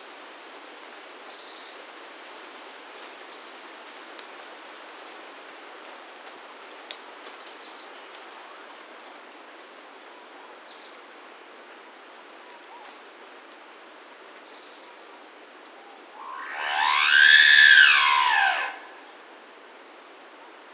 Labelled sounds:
Wattled Guan (Aburria aburri)
- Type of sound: song